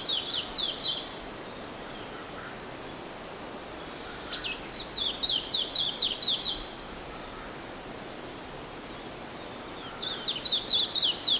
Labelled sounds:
Southern Yellow White-eye (Zosterops anderssoni)
- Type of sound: song